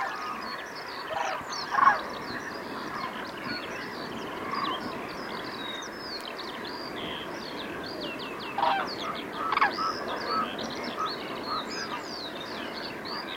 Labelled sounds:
Common Crane (Grus grus)